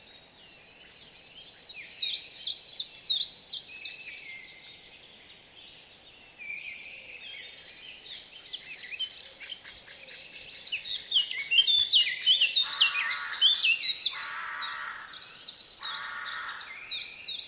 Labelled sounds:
Eurasian Blackcap (Sylvia atricapilla)
- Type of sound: song